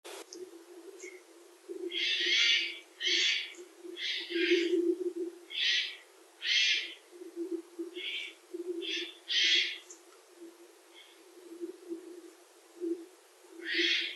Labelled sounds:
Eurasian Jay (Garrulus glandarius)
- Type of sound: alarm call
- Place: Augsburg, Siebenbrunn-Süd north, Germany
- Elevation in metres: 500
- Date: 2017-10-13 13:30